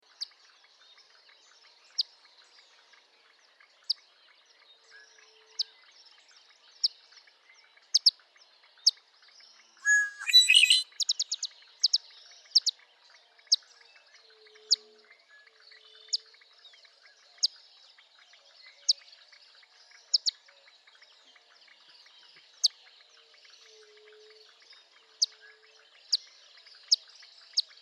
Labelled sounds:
Red-winged Blackbird (Agelaius phoeniceus)
- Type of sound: call, song
- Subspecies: sonoriensis
- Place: Los Hornos, Cajeme, Sonora, Mexico
- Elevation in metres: 50
- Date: 2019-04-30 05:29
- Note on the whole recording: giving nearly constant Yellow-Warbler-like chips with occasional songs from the top of a 5 m sapling in a marshy area; Individual no 1 recorded on this date